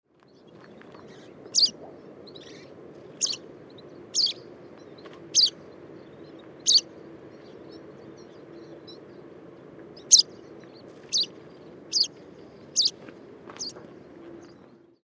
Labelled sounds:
Berthelot's Pipit (Anthus berthelotii)
- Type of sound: call
- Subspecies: berthelotii
- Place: Ponta do Rosto, Madeira, Portugal
- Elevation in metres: 30
- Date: 2011-09-01 09:59
- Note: sparrow-like calls